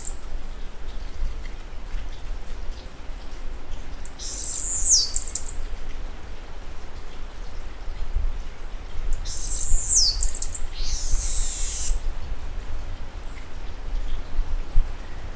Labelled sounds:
Bananaquit (Coereba flaveola)
- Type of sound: song